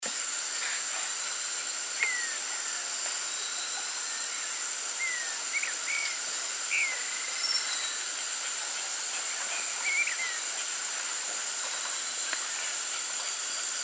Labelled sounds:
Swainson's Flycatcher (Myiarchus swainsoni)
- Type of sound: song
- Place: Sacha Lodge, Sucumbios, Ecuador
- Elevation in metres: 240
- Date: 2015-02-17 18:00
- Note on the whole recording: Natural crepuscular song from unseen individual along edge of cocha at dusk; bird was quite distant, so this was the best I could do at the time. The fact that there are several territorial pairs around the lake at this time of year, combined with a recording of recently fledged birds from 2012 (XC94594; identified at the time as M. ferox) means that there are nesting M. swainsoni in Ecuador! Nearly all-dark mandible and lack of 'masked' effect suggest that these are phaeonotus of northern South America, not pelzelni or ferocior from southern South America